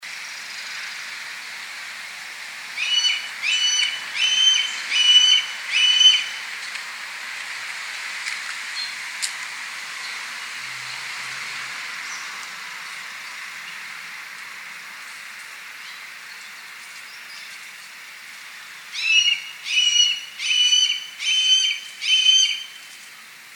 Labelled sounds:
Red-tailed Hawk (Buteo jamaicensis)
- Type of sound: begging call
- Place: LSU campus, Baton Rouge, EBR parish, Louisiana, United States
- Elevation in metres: 5
- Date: 2012-07-19 12:50
- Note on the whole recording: Begging calls from juvenile perched about 10-12m up in planted pines on university campus. Adult (which had been visiting this bird prior to recording) and juv. both being mobbed by Mimus and Tyrannus. Tried to edit out traffic and human noise. Recorded using 'Memo' App on iPod Touch with built-in mic